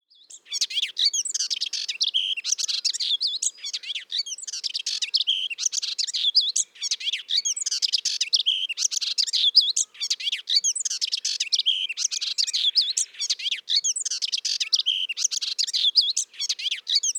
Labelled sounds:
Melodious Warbler (Hippolais polyglotta)
- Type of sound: song
- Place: Angliers, Charente-Maritime, Nouvelle-Aquitaine, France
- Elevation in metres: 0
- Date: 2024-04-29 10:50